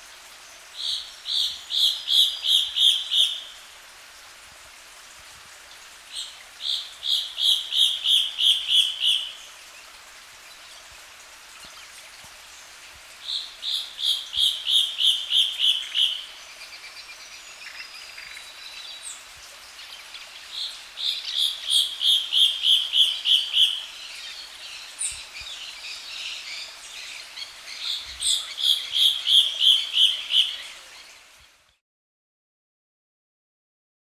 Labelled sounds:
Black-billed Scythebill (Campylorhamphus falcularius)
- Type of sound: song